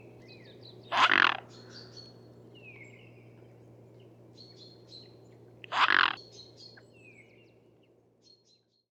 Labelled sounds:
Mute Swan (Cygnus olor)
- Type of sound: call
- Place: Le Val-Larrey, Côte-d'Or, Bourgogne-Franche-Comté, France
- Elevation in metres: 300
- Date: 2022-02-28 09:50